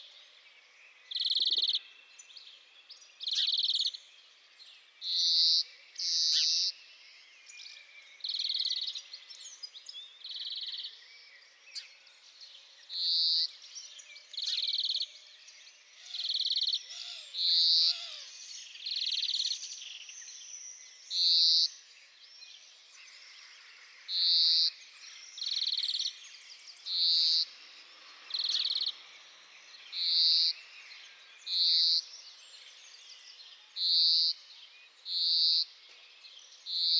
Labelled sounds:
European Greenfinch (Chloris chloris)
- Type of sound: song